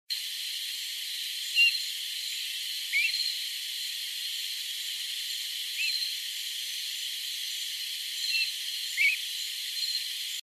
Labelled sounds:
Rose-breasted Grosbeak (Pheucticus ludovicianus)
- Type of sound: nocturnal flight call
- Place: Elkins Park, PA, United States
- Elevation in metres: 60
- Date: 2011-09-17 00:55